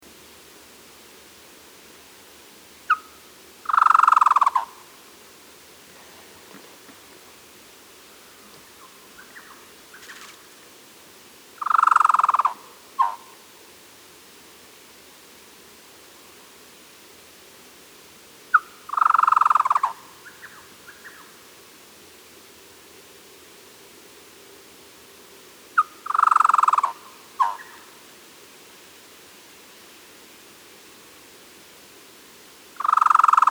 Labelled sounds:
Yellow-throated Honeyeater (Nesoptilotis flavicollis)
- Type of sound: song
- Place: Quoiba, Devonport City Council, Tasmania, Australia
- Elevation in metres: 30
- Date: 2019-09-03 09:30